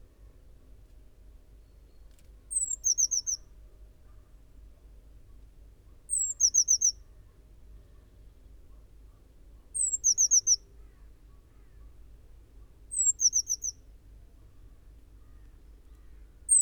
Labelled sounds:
Eurasian Blue Tit (Cyanistes caeruleus)